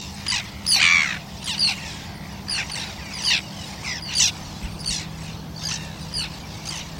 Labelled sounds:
White-fronted Tern (Sterna striata)
- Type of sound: call
- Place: Kereta, Waikato, New Zealand
- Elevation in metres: 0
- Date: 2020-01-20 10:00